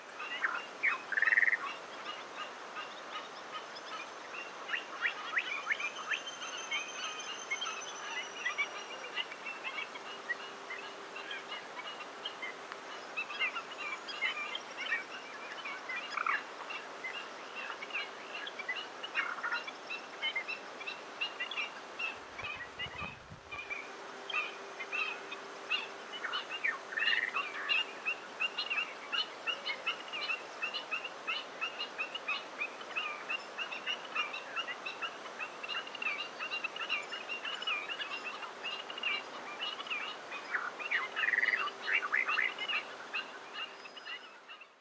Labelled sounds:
Greater Swamp Warbler (Acrocephalus rufescens)
- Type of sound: song
- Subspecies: senegalensis
- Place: Lac Mbeubeusse, Dakar, Senegal
- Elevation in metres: 0
- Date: 2018-06-23 07:45
- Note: Soft song, rather drowned in Black-winged Stilt chorus